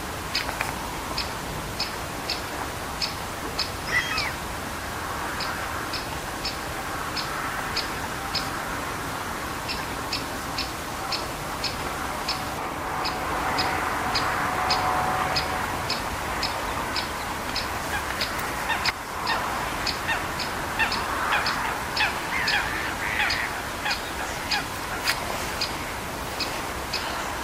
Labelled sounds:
Great Spotted Woodpecker (Dendrocopos major)
- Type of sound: call